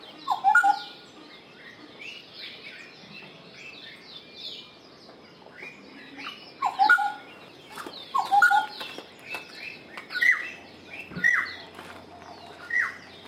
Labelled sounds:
Black-headed Oriole (Oriolus larvatus)
- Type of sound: song
- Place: Hibiscus Coast Municipality (near Port Edward), Ugu District Municipality, KwaZulu-Natal, South Africa
- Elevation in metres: 10
- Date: 2018-11-08 06:00
- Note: Bird heard calling from tall trees in the dawn chorus in a campsite along a river in early summer